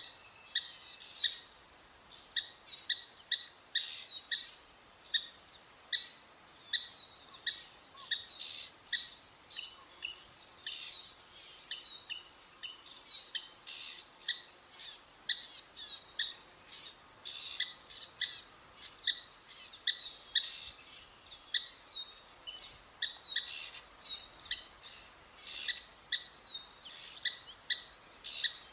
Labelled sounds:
Water Rail (Rallus aquaticus)
- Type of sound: alarm call